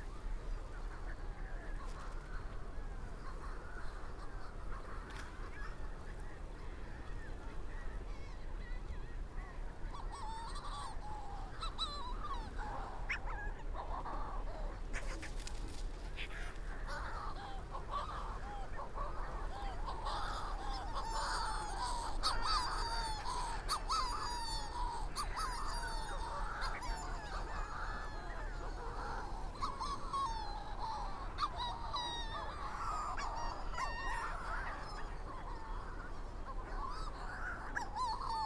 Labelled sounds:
Manx Shearwater (Puffinus puffinus)
- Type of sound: call